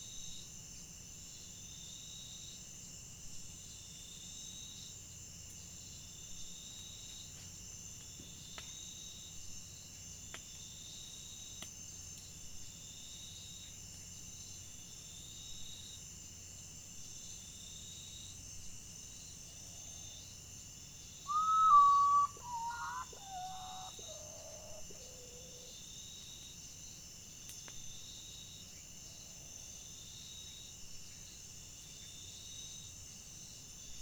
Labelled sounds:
Common Potoo (Nyctibius griseus)
- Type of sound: song